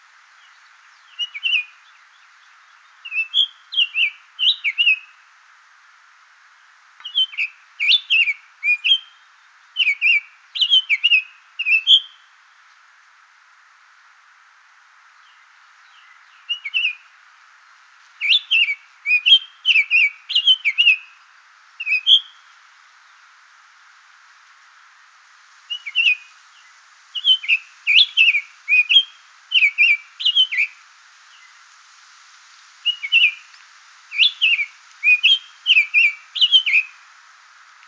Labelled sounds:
Summer Tanager (Piranga rubra)
- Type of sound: song
- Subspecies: rubra
- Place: Friedrich Park, San Antonio, Bexar, Texas, United States
- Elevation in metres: 360
- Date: 2011-05-17 09:50